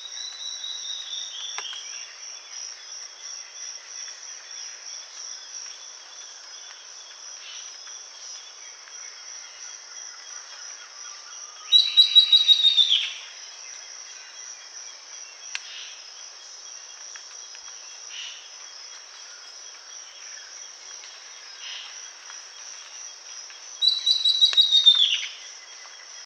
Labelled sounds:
Southern Chestnut-tailed Antbird (Sciaphylax hemimelaena)
- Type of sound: song